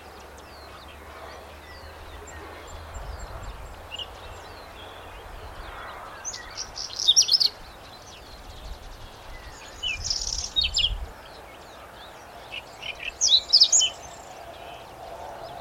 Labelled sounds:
Whinchat (Saxicola rubetra)
- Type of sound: song